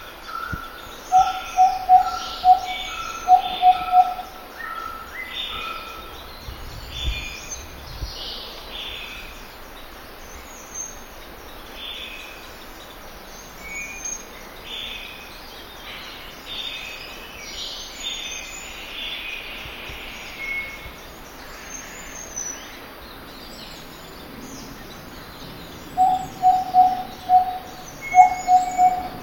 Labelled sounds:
Sunda Owlet (Taenioptynx sylvaticus)
- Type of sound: song
- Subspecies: borneensis
- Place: Mount Kinabalu, Bukit Ular trail, Sabah, Borneo, Malaysia
- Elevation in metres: 1900
- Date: 2015-08-25 09:30